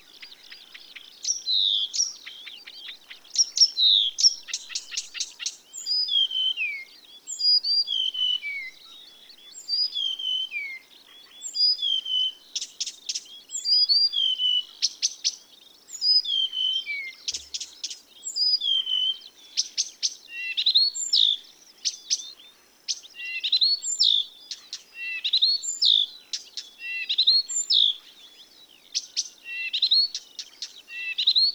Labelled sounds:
Blyth's Reed Warbler (Acrocephalus dumetorum)